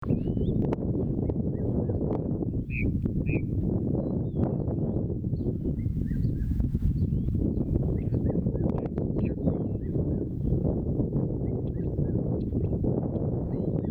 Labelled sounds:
Chinspot Batis (Batis molitor)
- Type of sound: call
- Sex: male, uncertain
- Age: adult
- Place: Bo-Rhebokvlei, Haernersburg, Limpopo, South Africa
- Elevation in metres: 1600
- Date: 2019-12-07 10:30